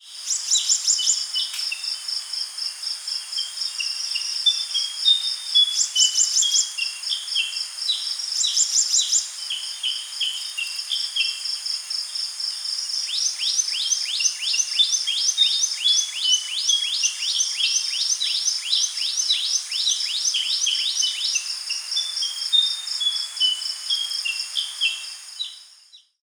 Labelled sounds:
Black-naped Monarch (Hypothymis azurea)
- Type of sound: call, song
- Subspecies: consobrina
- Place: Nancala, Kabupaten Simeulue, Aceh, Indonesia
- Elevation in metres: 60
- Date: 2017-03-22 08:00